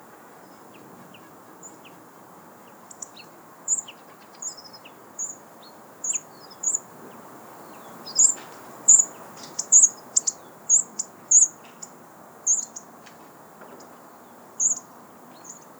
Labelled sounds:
Hawfinch (Coccothraustes coccothraustes)
- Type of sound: flight call
- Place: Ida Gerhard, Netherlands
- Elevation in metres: 10
- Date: 2023-10-25 08:11